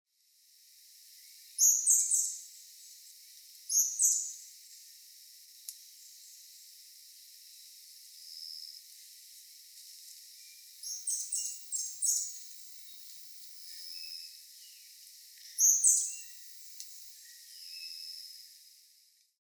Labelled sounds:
Blue-throated Sapphire (Chlorestes eliciae)
- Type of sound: call
- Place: Parque Deininger, La Libertad, El Salvador
- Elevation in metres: 130
- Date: 2012-12-15 09:00